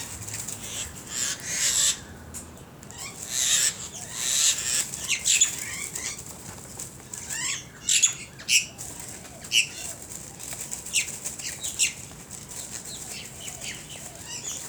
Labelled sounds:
Australian White Ibis (Threskiornis molucca)
- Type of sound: call